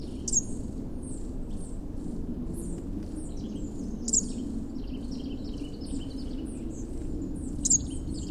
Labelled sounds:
Red Warbler (Cardellina rubra)
- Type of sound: call
- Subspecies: rubra
- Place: Mex DF entrance Desierto de los Leones, Mexico
- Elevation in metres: 2900
- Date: 2016-07-28 09:00
- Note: wildtronics mono amplified handled, DR05